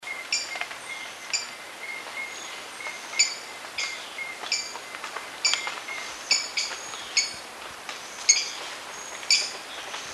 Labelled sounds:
White-bellied Tody-Tyrant (Hemitriccus griseipectus)
- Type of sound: call
- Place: Serra do Ouro, Estação Ecológica de Murici, Murici, Alagoas, Brazil
- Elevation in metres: 220
- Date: 2002-10-05 17:05
- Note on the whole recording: DCB 423-1, two birds, after imitation of Glaucidium brasilianum